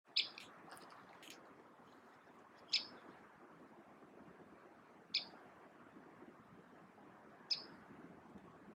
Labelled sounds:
Great Spotted Woodpecker (Dendrocopos major)
- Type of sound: song
- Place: Cimalmotto, Vallemaggia, Ticino, Switzerland
- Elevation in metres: 1300
- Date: 2017-06-17 14:30